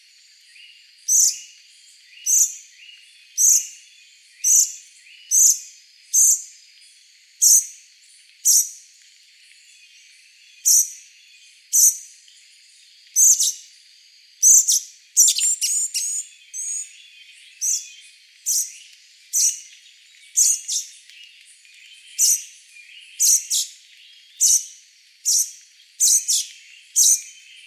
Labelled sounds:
Ochre-breasted Tanager (Chlorothraupis stolzmanni)
- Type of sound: song